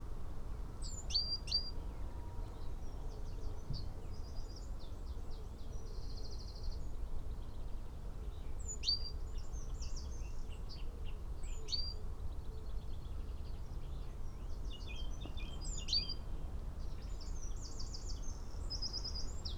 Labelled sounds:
Great Tit (Parus major)
- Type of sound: call, song
- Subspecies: newtoni
- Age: adult
- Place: Ryedale District (near Helperthorpe), North Yorkshire, England, United Kingdom
- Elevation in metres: 80
- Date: 2013-04-23 07:31